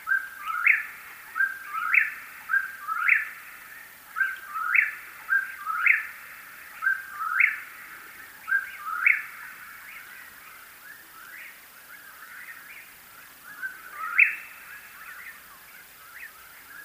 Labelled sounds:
Eastern Whip-poor-will (Antrostomus vociferus)